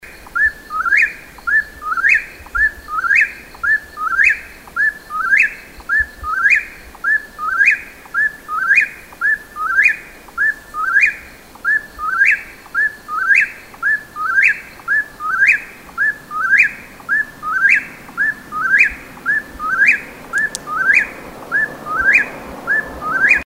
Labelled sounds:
Eastern Whip-poor-will (Antrostomus vociferus)
- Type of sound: song
- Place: Foothills Parkway, Walland, Tennessee, United States
- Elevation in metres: 400
- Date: 2011-06-25
- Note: Onomatopoeic song